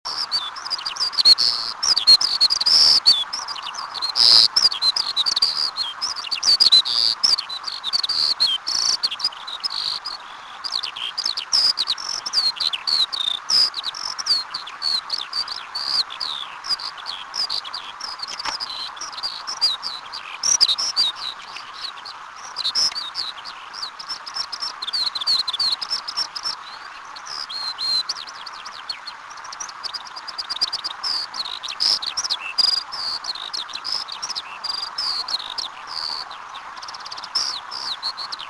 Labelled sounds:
Eurasian Skylark (Alauda arvensis)
- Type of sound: song
- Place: Whetstone Quarry, Rombald's Moor, West Yorkshire, UK, United Kingdom
- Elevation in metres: 380
- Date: 2007-04-11